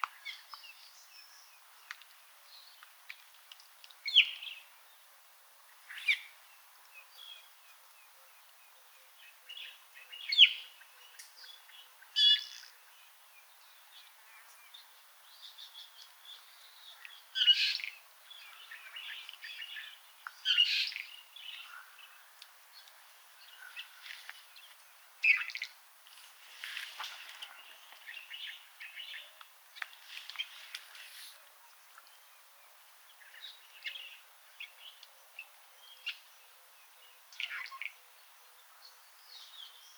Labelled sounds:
Mosque Swallow (Cecropis senegalensis)
- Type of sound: call